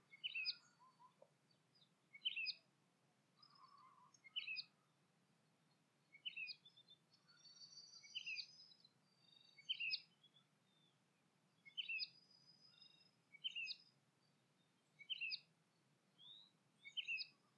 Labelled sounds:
Woodlark (Lullula arborea)
- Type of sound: call
- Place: Dahme-Spreewald (near Heidesee), Brandenburg, Germany
- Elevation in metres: 40
- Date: 2022-07-14 06:33